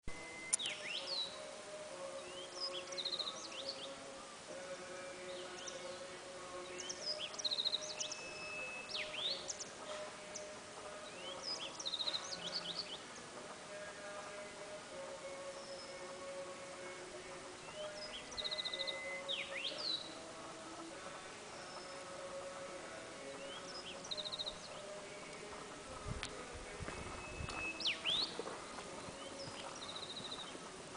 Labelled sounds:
Yellow-throated Bunting (Emberiza elegans)
- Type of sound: song
- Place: Yaan Shi, Sichuan Sheng, China
- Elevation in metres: 1300
- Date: 2015-03-20 12:00
- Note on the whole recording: a Buddhist music in background